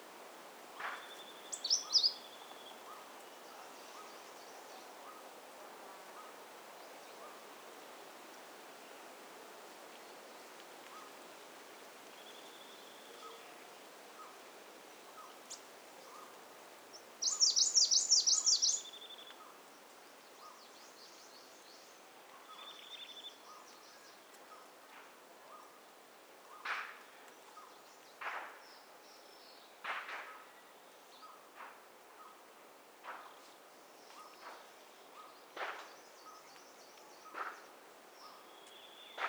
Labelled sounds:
Blyth's Leaf Warbler (Phylloscopus reguloides)
- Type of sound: call, song
- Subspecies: assamensis
- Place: Kanpetlet-Mindat Rd, Myanmar
- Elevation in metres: 2400
- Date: 2020-03-06 09:37
- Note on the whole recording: The same bird in XC845355